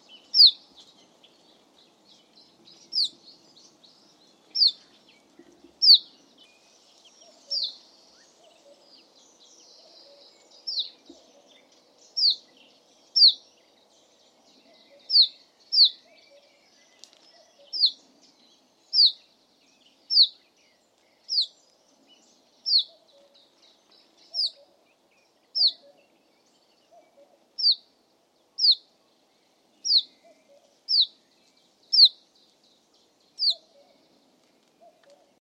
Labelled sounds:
Iberian Chiffchaff (Phylloscopus ibericus)
- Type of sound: call